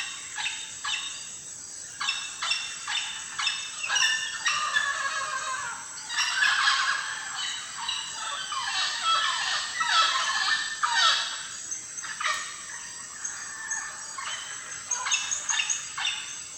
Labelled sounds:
Southern Mealy Amazon (Amazona farinosa)
- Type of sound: song